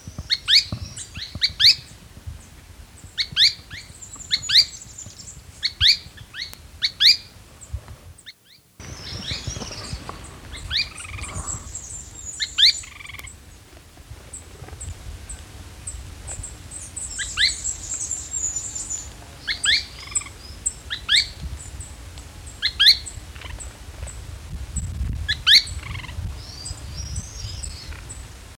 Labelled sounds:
Azara's Spinetail (Synallaxis azarae)
- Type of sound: song